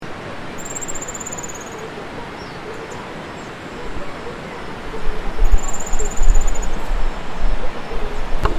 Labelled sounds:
Greyish Piculet (Picumnus granadensis)
- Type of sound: song
- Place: Santa Fé de Antioquia, Antioquia, Colombia
- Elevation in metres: 650
- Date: 2017-06-23 07:30